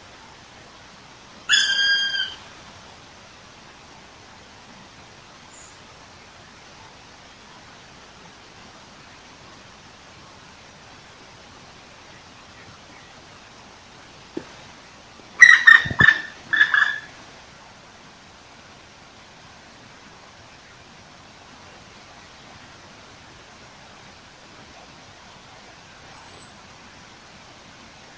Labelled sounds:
Black Woodpecker (Dryocopus martius)
- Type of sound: call